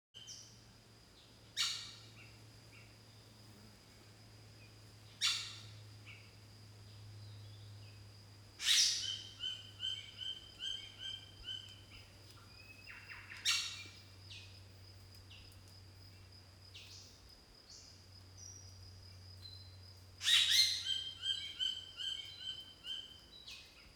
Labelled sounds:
Tooth-billed Bowerbird (Scenopoeetes dentirostris)
- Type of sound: call
- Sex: male
- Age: adult
- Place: Paluma, Townsville City, Queensland, Australia
- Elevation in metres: 900
- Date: 2023-12-05 11:30
- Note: The bird had set up his stage right beside the track, and did not seem disturbed by my presence. He had cleared a 2m round patch on the rainforest floor and looked as though he had bent some ferns over, and then placed about 12 large leaves with their light green paler side up around the clearing. He was calling from a small vertical tree stem about a metre above the forest floor, just to the side of the stage. He was very hard to see in the low light. He appeared to be part of an 'exploded lek', as I had heard other birds calling in the same area